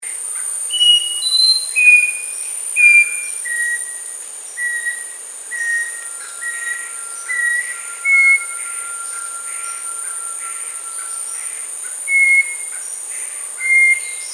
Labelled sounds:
Southern Nightingale-Wren (Microcerculus marginatus)
- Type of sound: song
- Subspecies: marginatus
- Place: Cristalino Jungle Lodge, MT, Brazil
- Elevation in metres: 240
- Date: 2006-02-16 17:00
- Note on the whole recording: The geographical variation of the song of this sp is truly amazing